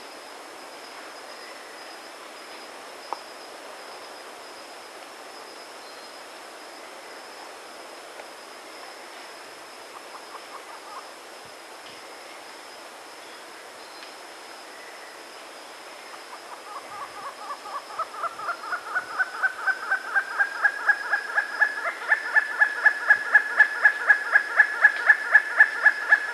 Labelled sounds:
White-collared Kite (Leptodon forbesi)
- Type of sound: song